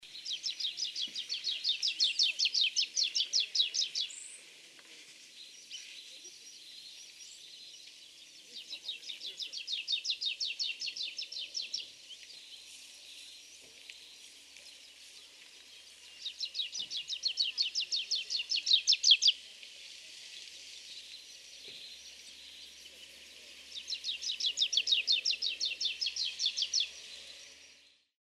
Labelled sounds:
Sri Lanka White-eye (Zosterops ceylonensis)
- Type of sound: song
- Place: Horton Plains, Sri Lanka
- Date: 2016-03-24 6:00